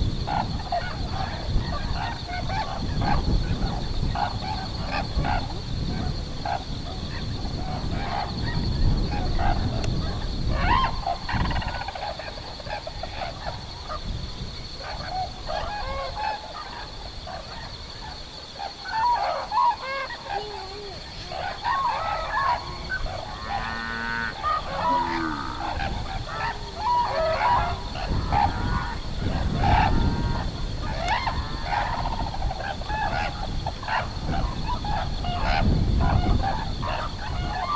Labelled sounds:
Brolga (Antigone rubicunda)